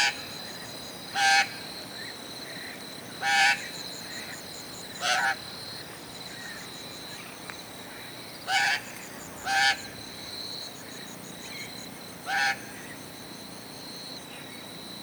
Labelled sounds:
Australian Magpie (Gymnorhina tibicen)
- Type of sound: call